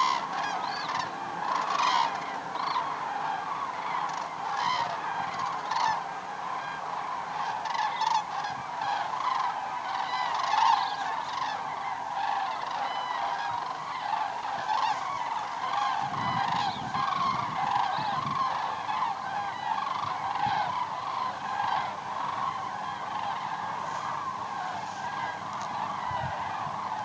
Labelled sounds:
Common Crane (Grus grus)
- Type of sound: flight call